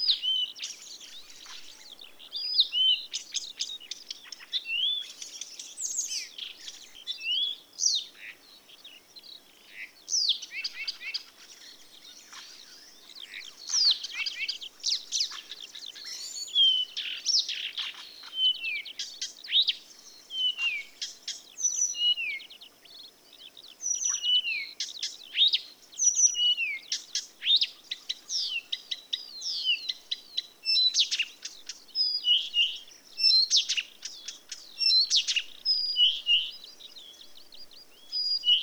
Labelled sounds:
Blyth's Reed Warbler (Acrocephalus dumetorum)